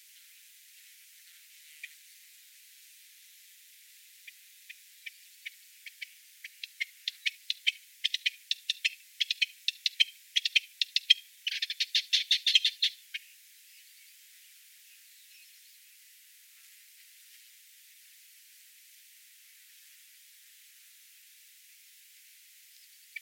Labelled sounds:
Rock Partridge (Alectoris graeca)
- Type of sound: song